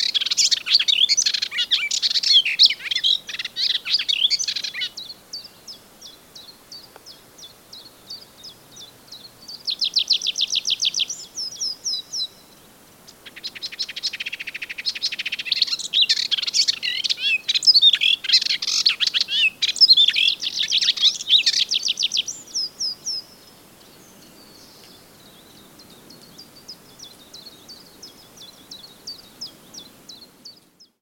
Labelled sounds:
Melodious Warbler (Hippolais polyglotta)
- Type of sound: song